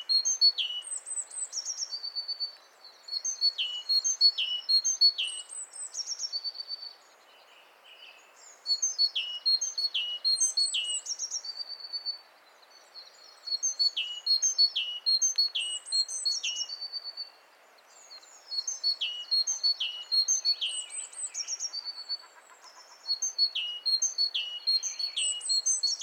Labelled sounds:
Great Tit (Parus major)
- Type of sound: song